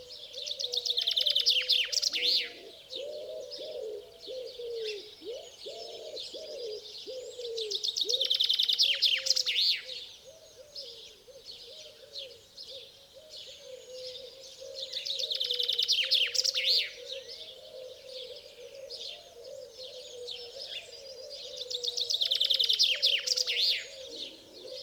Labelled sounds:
Common Chaffinch (Fringilla coelebs)
- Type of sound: song